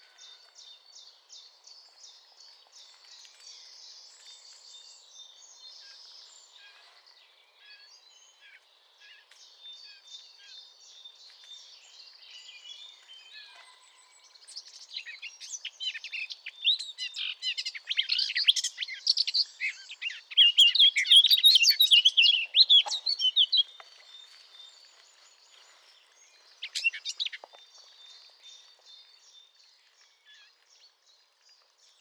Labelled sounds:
Eurasian Blackcap (Sylvia atricapilla)